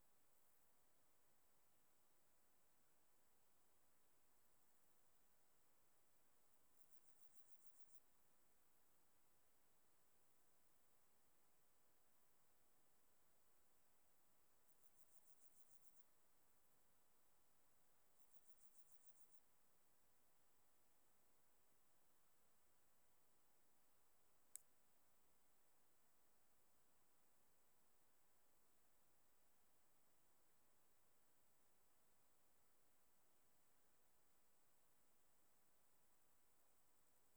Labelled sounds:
Uhagon's Grasshopper (Omocestus uhagonii)
- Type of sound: calling song